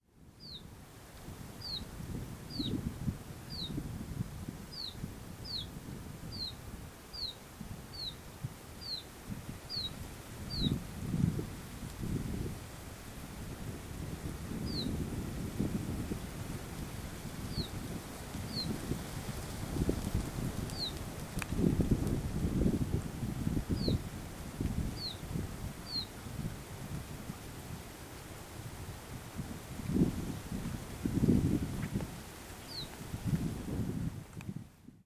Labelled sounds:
Iberian Chiffchaff (Phylloscopus ibericus)
- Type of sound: call
- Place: Budens, Vila do Bispo Municipality, Faro District, Portugal
- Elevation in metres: 130
- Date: 2013-08-25 15:00
- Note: Migrant calling frequently. Same bird in XC150190